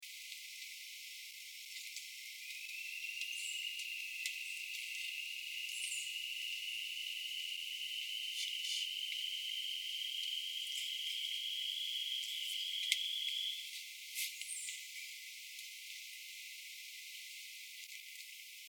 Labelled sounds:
Spillmann's Tapaculo (Scytalopus spillmanni)
- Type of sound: song
- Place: Ecuador Bellavista, Tandayapa, Ecuador
- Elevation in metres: 2200
- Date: 2005-03-08 11:00